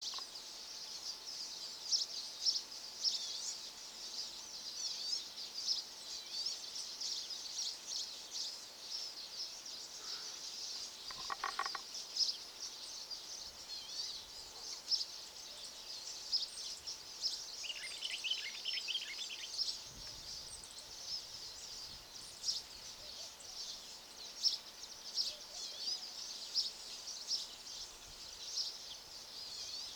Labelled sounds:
Nile Valley Sunbird (Hedydipna metallica)
- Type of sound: call
- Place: Al Husayni, Sabyaa, Jazan, Saudi Arabia
- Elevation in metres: 60
- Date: 2021-05-15 09:00